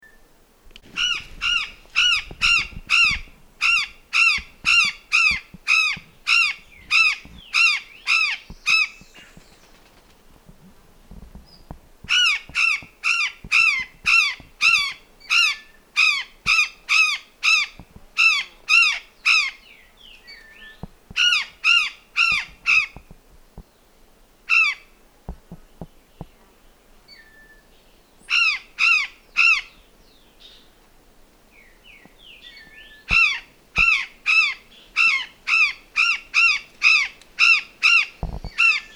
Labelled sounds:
Azure Jay (Cyanocorax caeruleus)
- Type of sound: song
- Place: Pró Mata PUCRS, São Francisco de Paula, Brazil
- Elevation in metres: 900
- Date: 2014-11-18 14:30
- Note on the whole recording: Small flock in the canopy of Araucaria. Trail next to Pro Mata head